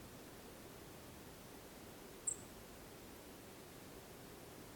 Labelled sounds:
Song Thrush (Turdus philomelos)
- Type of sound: call, flight call, nocturnal flight call
- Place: Filey, North Yorkshire, England, United Kingdom
- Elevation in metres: 50
- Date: 2024-03-20 01:32